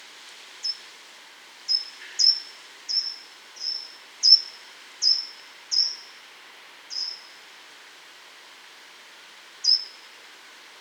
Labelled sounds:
Short-toed Treecreeper (Certhia brachydactyla)
- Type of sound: call
- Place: Parc de Saint-Cloud (near Saint-Cloud), Hauts-de-Seine, Île-de-France, France
- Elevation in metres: 130
- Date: 2019-07-28 07:30